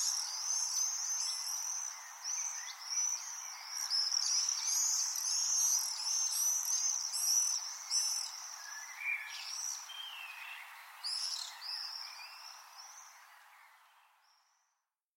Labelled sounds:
Common Swift (Apus apus)
- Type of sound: flight call